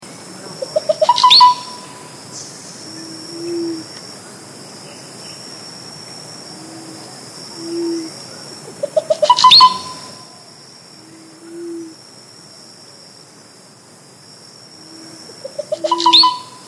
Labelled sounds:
Dusky-green Oropendola (Psarocolius atrovirens)
- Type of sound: Song (three different ones)
- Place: Old road Cochabamba - Villa Tunari; Carrasco NP, Cochabamba, Bolivia
- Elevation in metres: 450
- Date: 1997-10-04 9:00
- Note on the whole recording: Consists of three parts, all recorded from the same bird. The 2nd and 3rd parts are each after playback of the previous part. At 1240 m. LNS #87663 At 1240 m